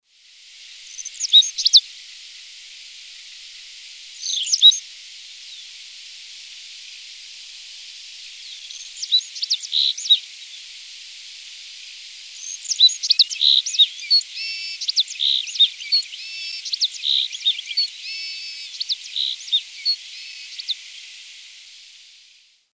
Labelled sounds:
Hellmayr's Pipit (Anthus hellmayri)
- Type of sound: song
- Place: Otamendi-Rio Lujan, Campana, Buenos Aires, Argentina
- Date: 2001-09-12